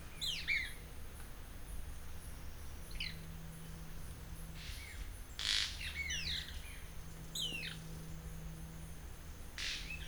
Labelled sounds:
Golden-collared Manakin (Manacus vitellinus)